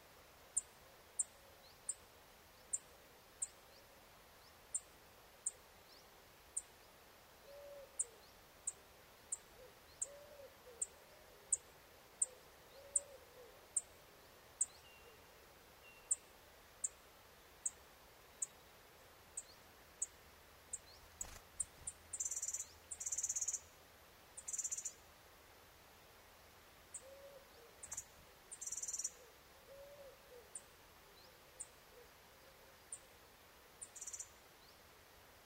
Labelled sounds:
Cirl Bunting (Emberiza cirlus)